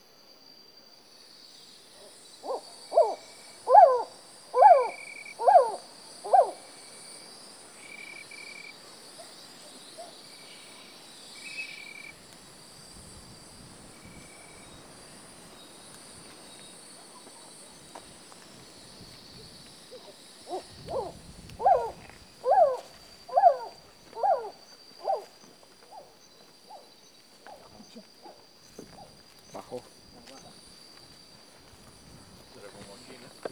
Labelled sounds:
Mottled Owl (Strix virgata)
- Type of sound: song